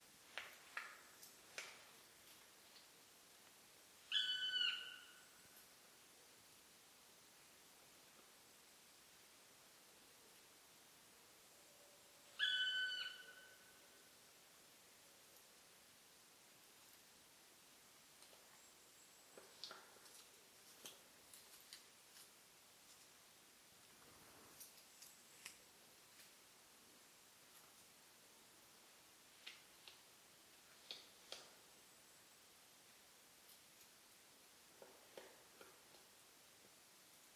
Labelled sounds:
Black Woodpecker (Dryocopus martius)
- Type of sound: alarm call, feeding
- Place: Suure-Jaani Parish, Viljandi maakond, Estonia
- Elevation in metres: 30
- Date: 2015-08-29 09:00